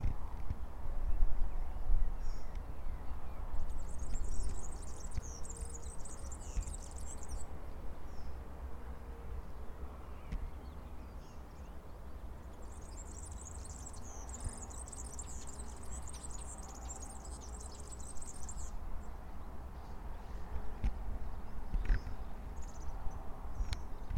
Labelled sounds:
European Serin (Serinus serinus)
- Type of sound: song
- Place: Tarragonès (near Cambrils), Tarragona, Catalunya, Spain
- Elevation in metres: 30
- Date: 2020-05-15 09:30